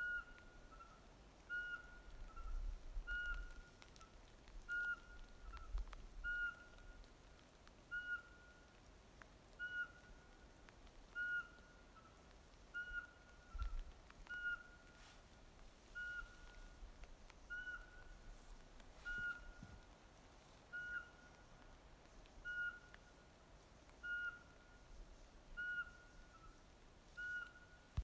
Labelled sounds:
Eurasian Pygmy Owl (Glaucidium passerinum)
- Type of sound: song